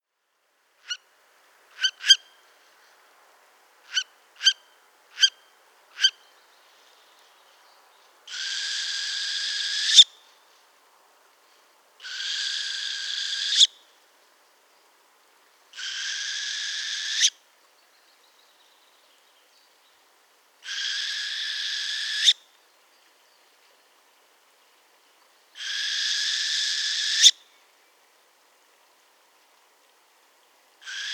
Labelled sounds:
Northern Hawk-Owl (Surnia ulula)
- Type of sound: alarm call
- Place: Järpen, Åre Municipality, Jämtlands län, Sweden
- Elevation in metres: 320
- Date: 2015-05-17 07:00
- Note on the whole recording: adult alarming near nest